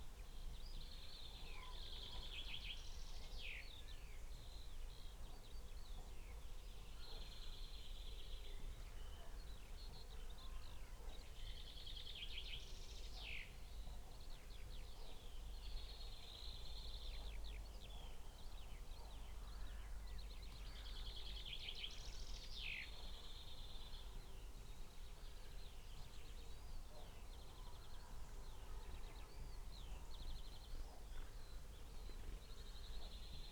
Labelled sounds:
Willow Warbler (Phylloscopus trochilus)